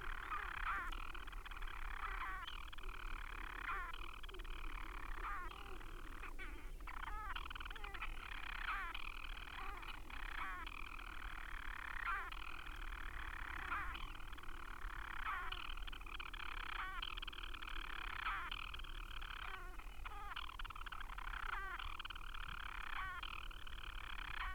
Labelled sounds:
European Storm Petrel (Hydrobates pelagicus)
- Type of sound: song